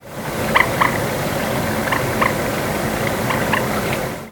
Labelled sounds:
Common Moorhen (Gallinula chloropus)
- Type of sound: flight call
- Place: Hägendorf, Olten, Solothurn, Switzerland
- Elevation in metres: 500
- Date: 2018-04-16 00:53